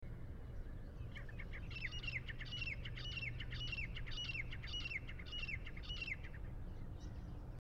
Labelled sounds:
Grey Francolin (Ortygornis pondicerianus)
- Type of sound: song?
- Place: Khatmat Milalah, Oman
- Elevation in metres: 50
- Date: 2010-01-26 07:00
- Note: Best I have, commonly heard early morning